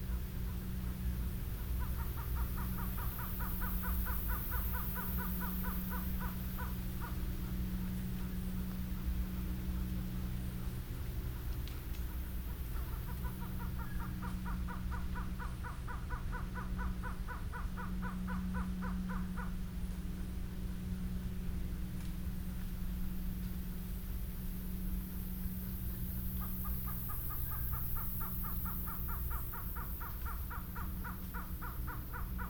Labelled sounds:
Slaty-tailed Trogon (Trogon massena)
- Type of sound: song